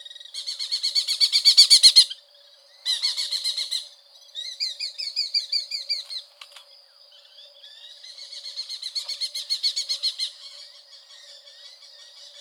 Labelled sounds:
Red-footed Falcon (Falco vespertinus)